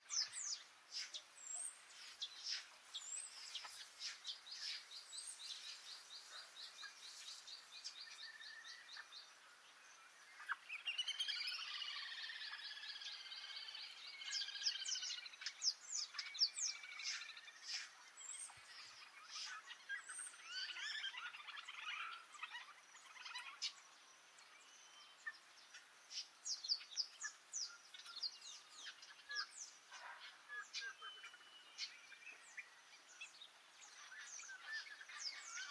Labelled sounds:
Black-headed Weaver (Ploceus melanocephalus)
- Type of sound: call
- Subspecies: melanocephalus
- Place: Technopôle, Dakar, Senegal
- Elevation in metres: 0
- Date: 2016-06-18 08:30